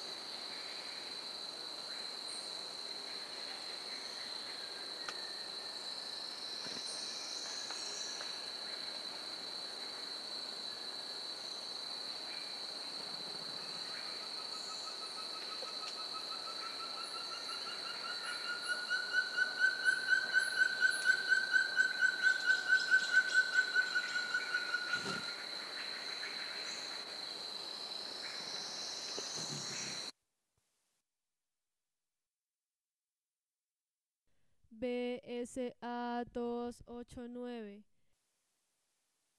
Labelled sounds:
Schwartz's Antthrush (Chamaeza turdina)
- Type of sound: song